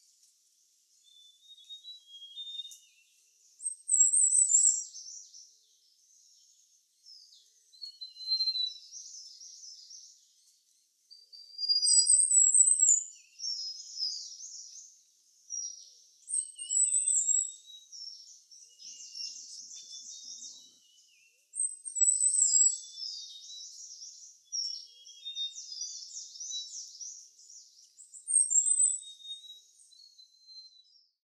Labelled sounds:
Chestnut-crowned Warbler (Phylloscopus castaniceps)
- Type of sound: song